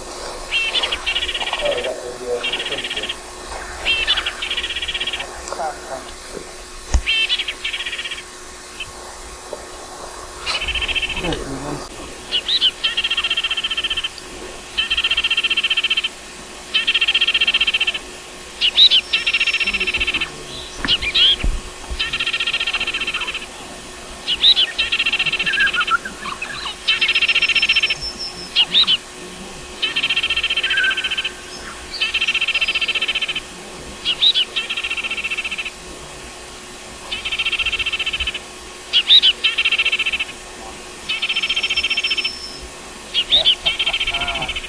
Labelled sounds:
Chinese White-browed Rosefinch (Carpodacus dubius)